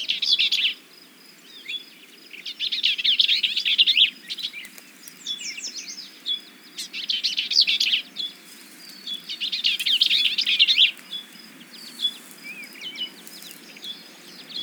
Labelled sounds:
Bell's Vireo (Vireo bellii)
- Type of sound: song